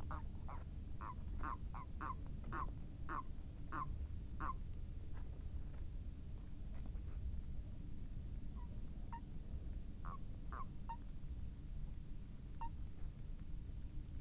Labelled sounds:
Common Toad (Bufo bufo)
- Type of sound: advertisement call